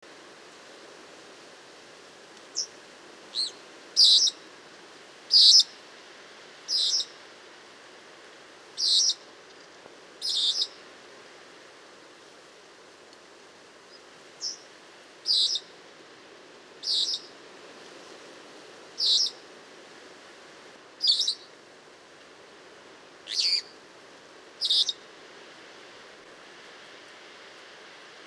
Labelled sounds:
Senegal Parrot (Poicephalus senegalus)
- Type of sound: call
- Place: Fatick, Fatick, Senegal
- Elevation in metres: 0
- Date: 2007-01-31 09:00